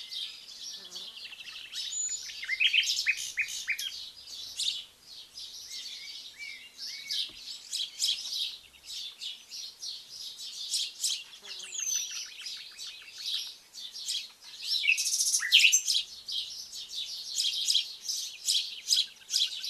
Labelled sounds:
House Sparrow (Passer domesticus)